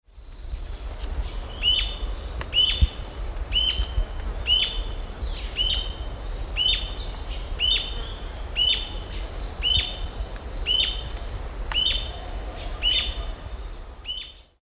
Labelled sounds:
Rufous-tailed Jacamar (Galbula ruficauda)
- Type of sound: call
- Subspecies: melanogenia
- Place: Esmeraldas: Playa de Oro, village and vicinity, Río Santiago, Ecuador
- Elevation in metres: 60